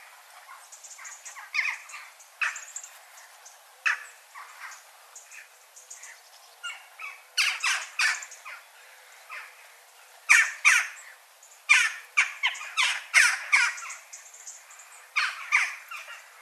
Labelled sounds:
Western Jackdaw (Coloeus monedula)
- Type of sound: call
- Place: Pembrokeshire Coast National Park (near Saint David's), Pembrokeshire, Wales, United Kingdom
- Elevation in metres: 40
- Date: 2014-08-31 08:00